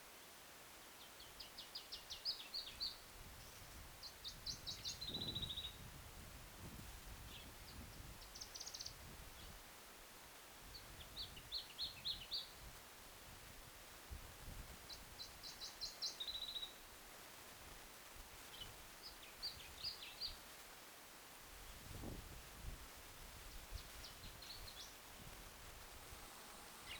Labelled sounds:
Brown Woodland Warbler (Phylloscopus umbrovirens)
- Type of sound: song
- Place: Al Reeth, Al Reeth, Jazan, Saudi Arabia
- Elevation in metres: 1900
- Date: 2021-05-13 07:30